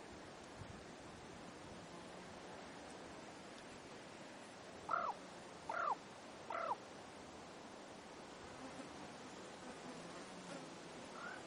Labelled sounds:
Northern Raven (Corvus corax)
- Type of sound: call